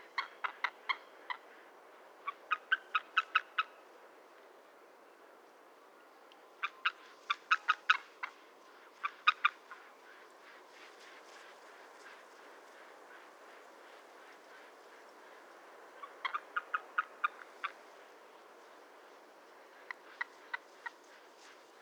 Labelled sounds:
White-tailed Eagle (Haliaeetus albicilla)
- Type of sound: alarm call